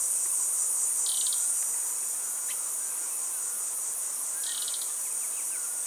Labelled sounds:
Taiga Flycatcher (Ficedula albicilla)
- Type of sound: call
- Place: Tambon Mae Ngon, Amphoe Fang, Chang Wat Chiang Mai, Thailand
- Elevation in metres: 1600
- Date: 2014-03-01 08:00